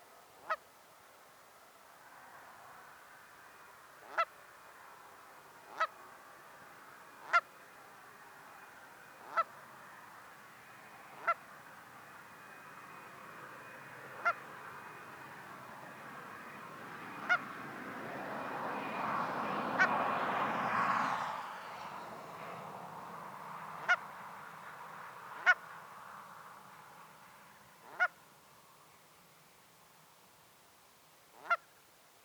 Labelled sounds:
Barnacle Goose (Branta leucopsis)